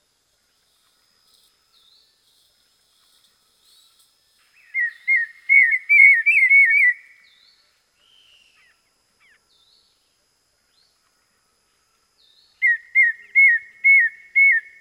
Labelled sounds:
White-shouldered Antbird (Percnostola melanoceps)